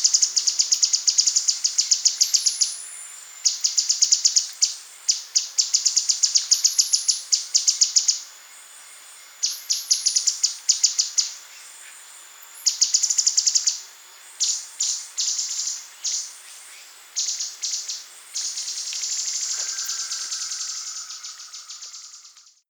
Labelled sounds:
Grey-headed Canary-flycatcher (Culicicapa ceylonensis)
- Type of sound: alarm call